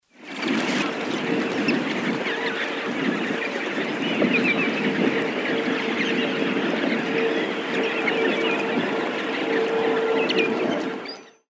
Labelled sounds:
Short-billed Dowitcher (Limnodromus griseus)
- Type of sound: call, flight call
- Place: Heislerville, NJ, United States
- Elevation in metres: 0
- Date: 2017-05-05 04:30